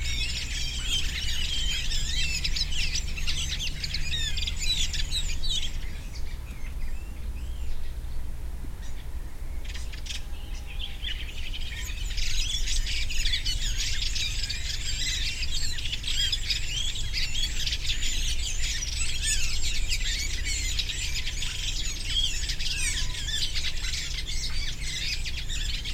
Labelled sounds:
Redwing (Turdus iliacus)
- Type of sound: call